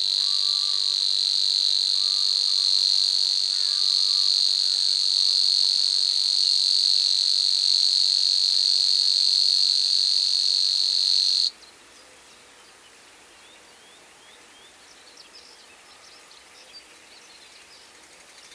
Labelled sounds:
Savi's Warbler (Locustella luscinioides)